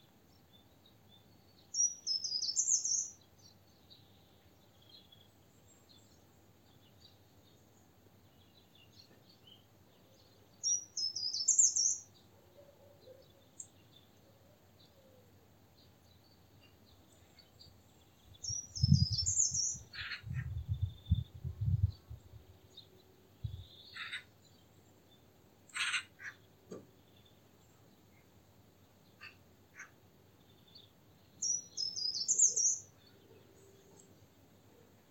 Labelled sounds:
Short-toed Treecreeper (Certhia brachydactyla)
- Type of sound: song